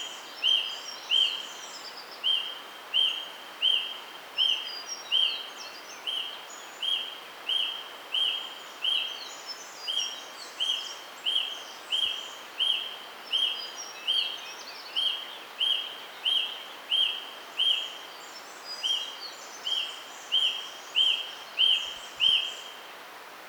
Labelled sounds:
Rusty-breasted Cuckoo (Cacomantis sepulcralis)
- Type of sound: song